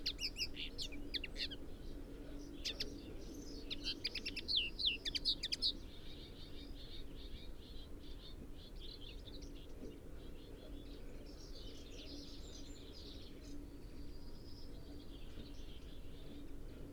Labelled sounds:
Common Linnet (Linaria cannabina)
- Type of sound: song
- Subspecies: cannabina
- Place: Ryedale District, (near Weaverthorpe), North Yorkshire, England, United Kingdom
- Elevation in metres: 100
- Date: 2022-05-11 05:51